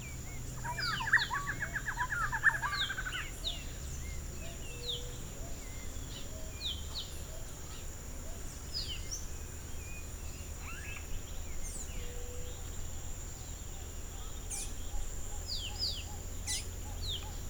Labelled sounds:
Black-bellied Wren (Pheugopedius fasciatoventris)
- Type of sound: song